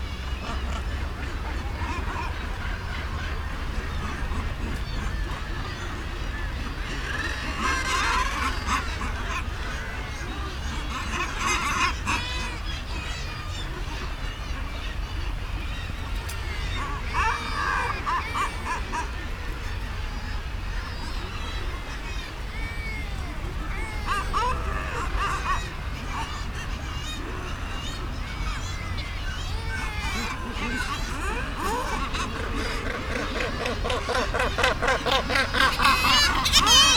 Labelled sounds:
Common Murre (Uria aalge)
- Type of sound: call